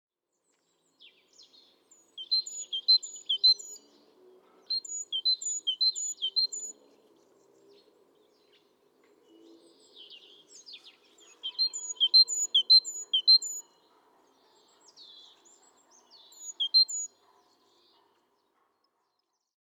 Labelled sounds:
Great Tit (Parus major)
- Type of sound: song
- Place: Källedalen, Fröstorp, Tibro, Västergötland, Sweden
- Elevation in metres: 140
- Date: 2016-04-10 14:43
- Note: Same bird as XC344667 - XC344671